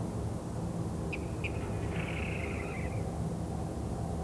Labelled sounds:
Water Rail (Rallus aquaticus)
- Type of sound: call, nocturnal flight call, song
- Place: Driel, Overbetuwe, Gelderland, Netherlands
- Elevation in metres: 10
- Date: 2020-04-15 22:30